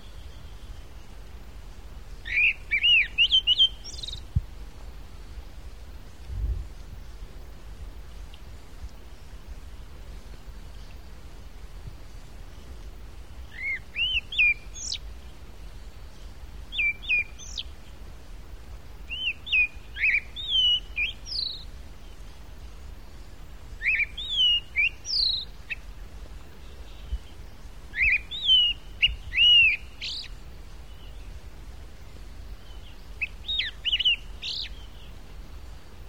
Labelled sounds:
Great Thrush (Turdus fuscater)
- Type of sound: Song